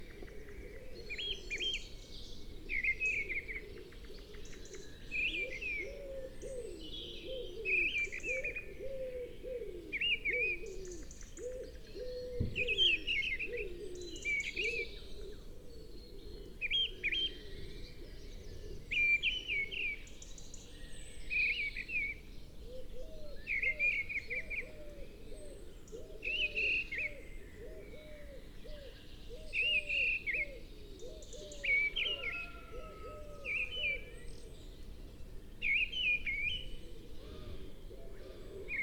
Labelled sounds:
Mistle Thrush (Turdus viscivorus)
- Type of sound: song
- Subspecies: viscivorus
- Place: Ryedale District (near West Lutton), North Yorkshire, England, United Kingdom
- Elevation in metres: 100
- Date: 2018-03-30 06:59
- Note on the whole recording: Mistle thrush song ... not filtered ... parabolic ... background noise